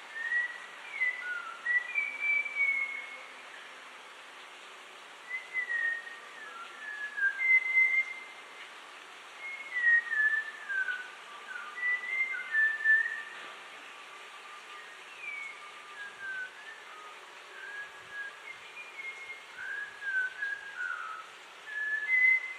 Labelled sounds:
Malabar Whistling Thrush (Myophonus horsfieldii)
- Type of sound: song